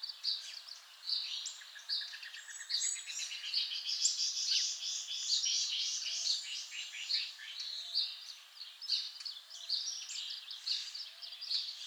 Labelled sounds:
Canyon Wren (Catherpes mexicanus)
- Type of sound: song